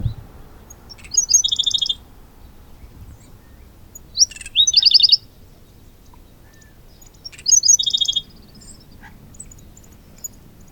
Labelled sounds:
Black-throated Sparrow (Amphispiza bilineata)
- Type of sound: song
- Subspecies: deserticola
- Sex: male
- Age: adult
- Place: Finisterra, Pima County, Arizona, United States
- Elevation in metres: 950
- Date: 2022-04-30 07:30
- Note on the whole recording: Trimmed and normalized with OceanAudio. Bird singing from top of a staghorn cholla in typical habitat